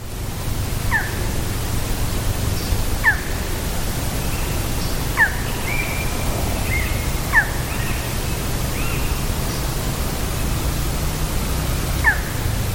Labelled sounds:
Barred Forest Falcon (Micrastur ruficollis)
- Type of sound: song
- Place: São Desiderio, west Bahia, Brazil
- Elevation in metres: 500
- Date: 2012-05-12 17:50